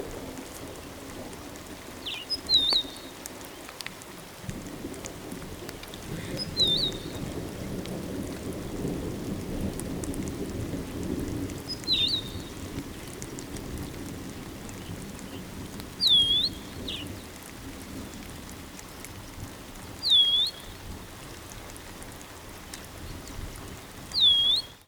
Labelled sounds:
Rufous-naped Lark (Mirafra africana)
- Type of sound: song